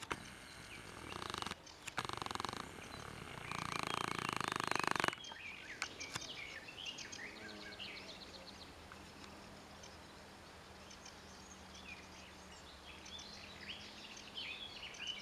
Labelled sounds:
Eurasian Blackcap (Sylvia atricapilla)
- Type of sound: song